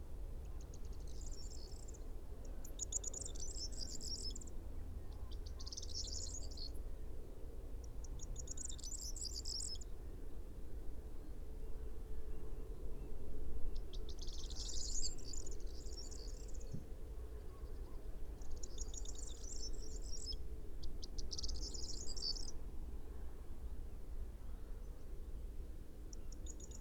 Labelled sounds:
Corn Bunting (Emberiza calandra)
- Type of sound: song
- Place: Ryedale District (near West Heslerton), North Yorkshire, England, United Kingdom
- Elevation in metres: 160
- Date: 2017-04-05 07:23